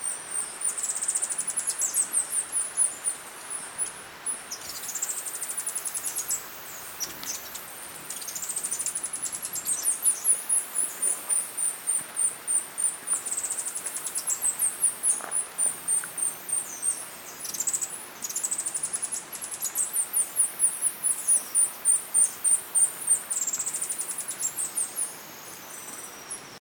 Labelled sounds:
Speckled Hummingbird (Adelomyia melanogenys)
- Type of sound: song